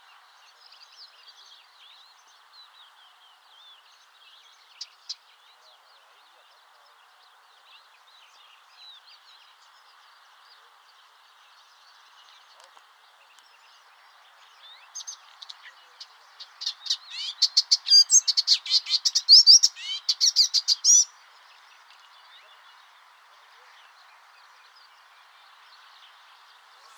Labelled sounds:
Western Olivaceous Warbler (Iduna opaca)